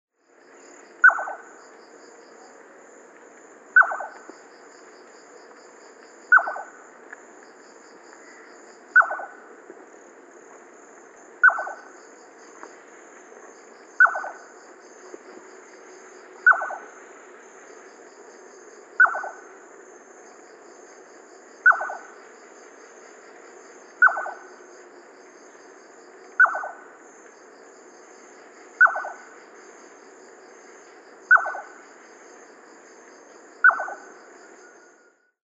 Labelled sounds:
Jerdon's Nightjar (Caprimulgus atripennis)